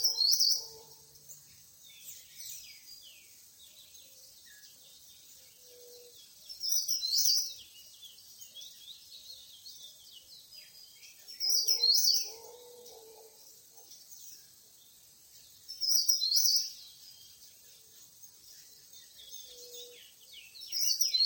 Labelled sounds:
Isthmian Wren (Cantorchilus elutus)
- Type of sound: song